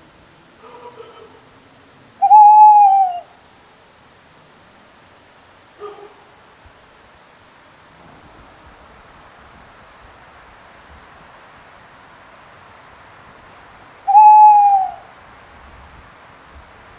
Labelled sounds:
Tawny Owl (Strix aluco)
- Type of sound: call